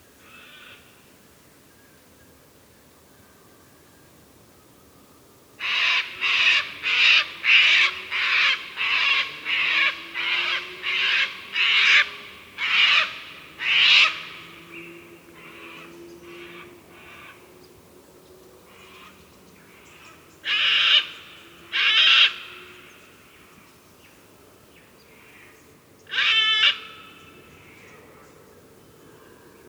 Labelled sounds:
Sulphur-crested Cockatoo (Cacatua galerita)